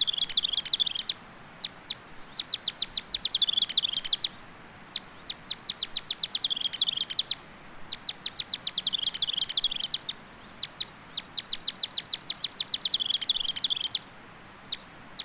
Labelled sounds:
Buff-winged Cinclodes (Cinclodes fuscus)
- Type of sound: song